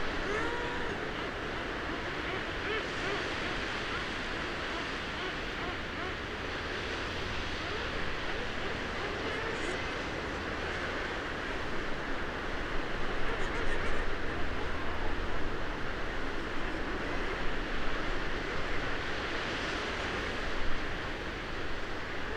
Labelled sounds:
Common Murre (Uria aalge)
- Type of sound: call